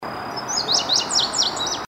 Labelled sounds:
Indigo Bunting (Passerina cyanea)
- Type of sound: song
- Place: Sharp's Ridge Memorial Park, Knoxville, Tennessee, United States
- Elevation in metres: 400
- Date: 2012-05-20